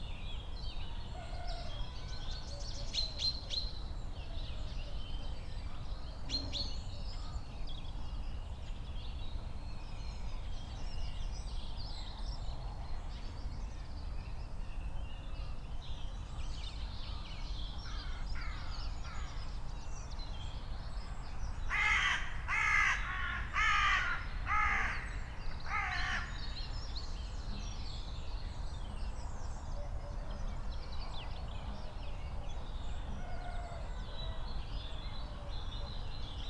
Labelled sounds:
Carrion Crow (Corvus corone)